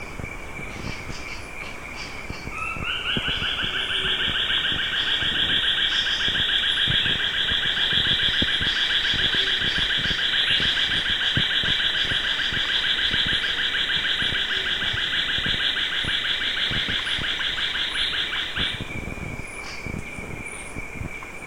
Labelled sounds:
Merida Tapaculo (Scytalopus meridanus)
- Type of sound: song
- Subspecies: fuscicauda
- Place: Yacambu NP, Lara, Venezuela
- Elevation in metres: 1300
- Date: 1997-03-08 08:00
- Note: ID certainty 100%. (Archiv. tape 54 side A track 15 seq. A)